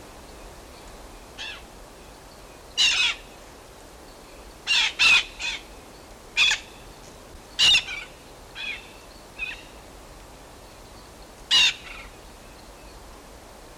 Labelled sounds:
Golden-plumed Parakeet (Leptosittaca branickii)
- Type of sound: call